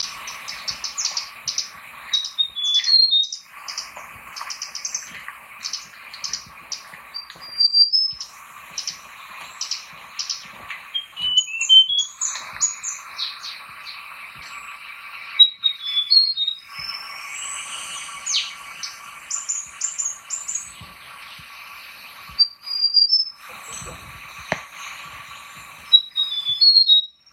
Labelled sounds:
Mountain Tailorbird (Phyllergates cucullatus)
- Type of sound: song
- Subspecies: malayanus
- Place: Near summit of Gunung Brinchang, Cameron Highlands, Pahang, Malaysia
- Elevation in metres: 1900
- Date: 2000-05-15 10:00